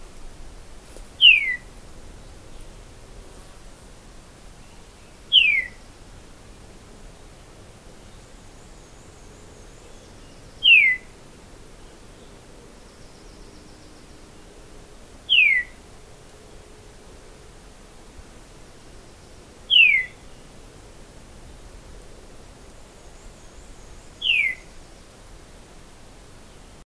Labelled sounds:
Veery (Catharus fuscescens)
- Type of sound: call